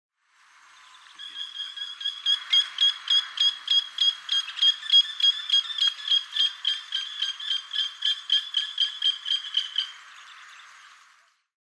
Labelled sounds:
Nubian Woodpecker (Campethera nubica)
- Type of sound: call
- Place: Gibe gorge area, Ethiopia
- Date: 2015-12-20 10:00